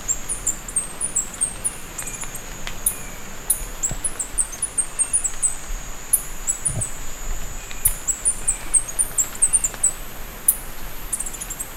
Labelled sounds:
Orange-billed Sparrow (Arremon aurantiirostris)
- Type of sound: song